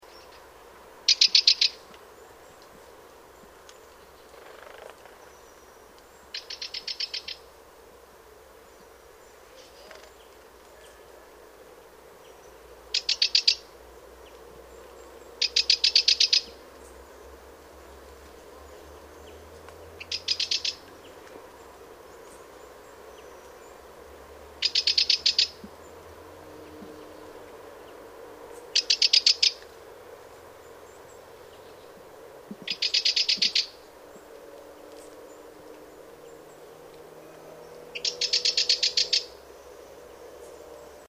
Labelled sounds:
Sardinian Warbler (Curruca melanocephala)
- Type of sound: rattle call
- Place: Torrent de l'Illa, Montserrat, Catalunya, Spain
- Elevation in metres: 600
- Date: 2011-10-23 09:30